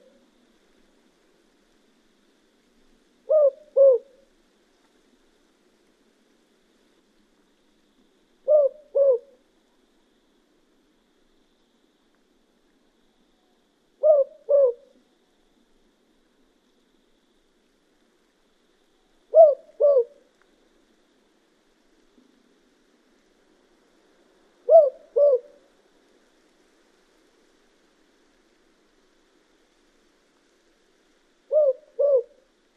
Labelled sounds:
Australian Boobook (Ninox boobook)
- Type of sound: song